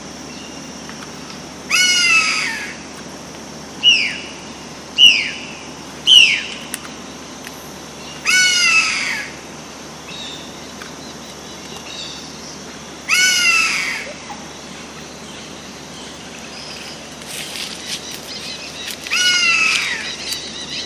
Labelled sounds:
Black Caracara (Daptrius ater)
- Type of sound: call
- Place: General Farfan, Lago Agrio, Provincia de Sucumbíos, Ecuador
- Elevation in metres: 320
- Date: 2019-11-03 06:30
- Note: Perched adult